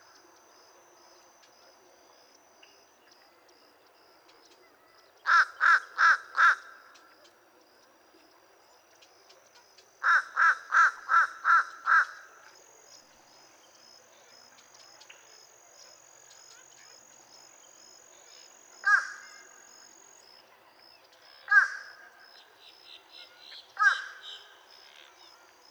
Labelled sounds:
Fish Crow (Corvus ossifragus)
- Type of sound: call